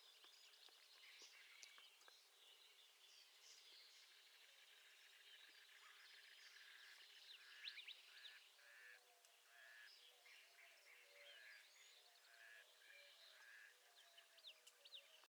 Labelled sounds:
Curve-billed Thrasher (Toxostoma curvirostre)
- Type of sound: call